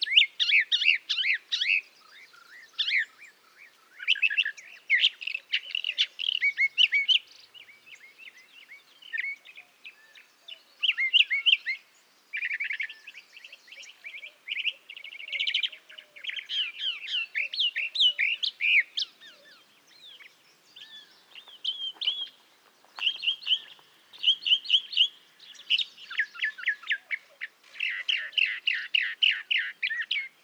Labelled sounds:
Northern Mockingbird (Mimus polyglottos)
- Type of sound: song